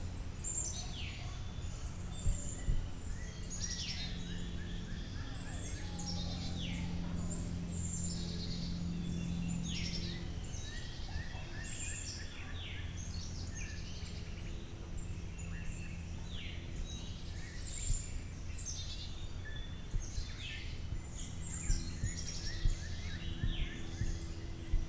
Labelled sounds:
Carolina Chickadee (Poecile carolinensis)
- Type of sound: call, song
- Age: juvenile
- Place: Marsh Creek State Park, Chester, Pennsylvania, United States
- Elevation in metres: 120
- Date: 2013-07-07 09:30
- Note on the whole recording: A family group of 4 to 6 Carolina Chickadees in a Norway maple. One adult was observed catching a prey item on the ground and delivering it to juveniles in the tree branches above. Habitat: Mature deciduous forest surrounding a large reservoir